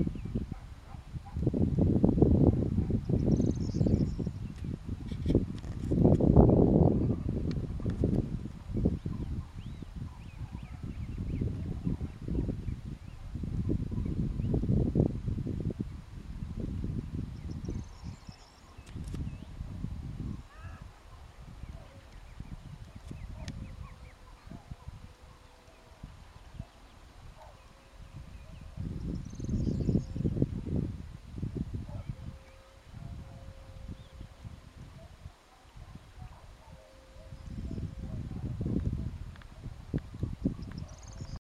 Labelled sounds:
Corn Bunting (Emberiza calandra)
- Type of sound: song